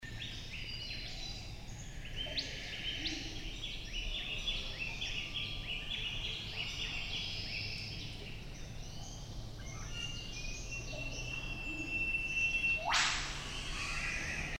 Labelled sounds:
Macleay's Honeyeater (Xanthotis macleayanus)
- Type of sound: song
- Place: East Barron, Tablelands Regional, Queensland, Australia
- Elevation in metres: 750
- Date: 2010-10-07 07:00
- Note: In the wooded area of the Curtain Fig Tree NP near Yungabarra. See discussion